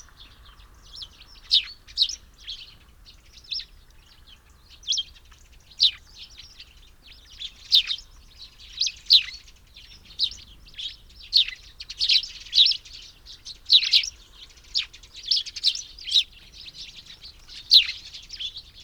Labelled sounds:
Eurasian Tree Sparrow (Passer montanus)
- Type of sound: call